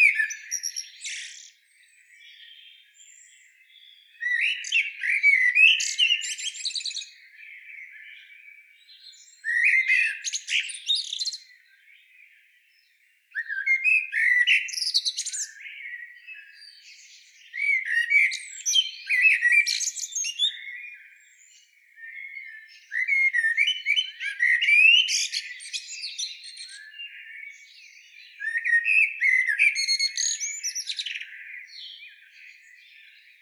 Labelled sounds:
Common Blackbird (Turdus merula)
- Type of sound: song